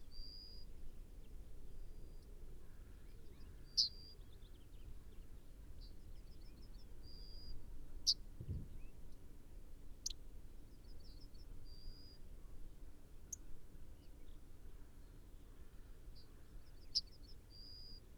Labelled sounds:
Yellowhammer (Emberiza citrinella)
- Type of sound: call